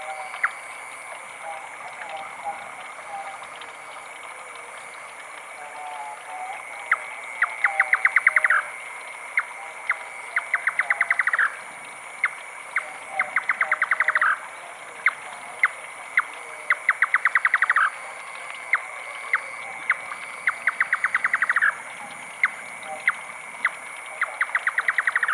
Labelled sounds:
Indian Nightjar (Caprimulgus asiaticus)
- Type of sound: song